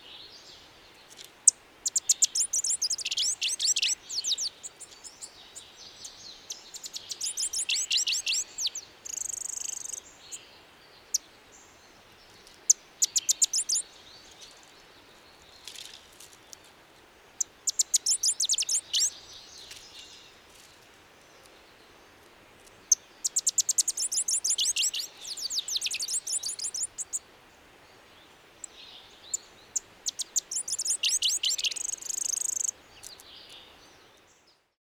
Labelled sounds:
Worm-eating Warbler (Helmitheros vermivorum)
- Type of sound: song
- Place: Raven Cliff Campground, Wythe Co., Virginia, United States
- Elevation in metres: 650
- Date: 2018-05-05 17:30
- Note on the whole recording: Natural vocalization; complex song from a bird moving low and hidden in the dense undergrowth of mixed forest. Later playback of this cut resulted in an aggressive reaction and more typical song and calls